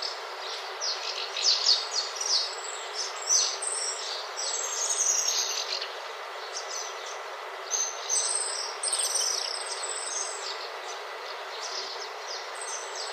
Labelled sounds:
Little Swift (Apus affinis)
- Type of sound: flight call